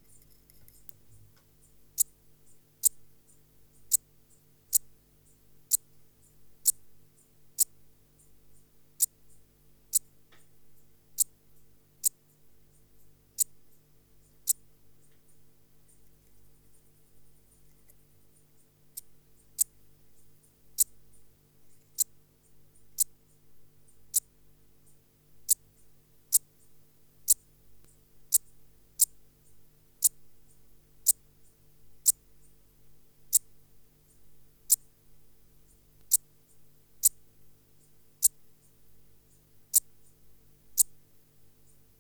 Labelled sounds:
Epirus Marbled Bush-cricket (Eupholidoptera epirotica)
- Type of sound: calling song